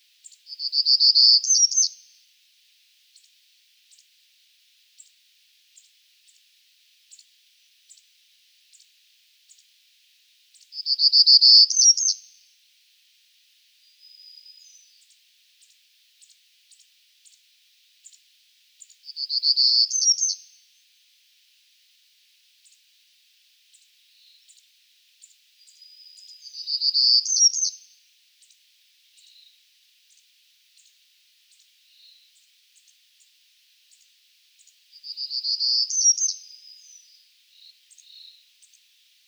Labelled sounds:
Townsend's Warbler (Setophaga townsendi)
- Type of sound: song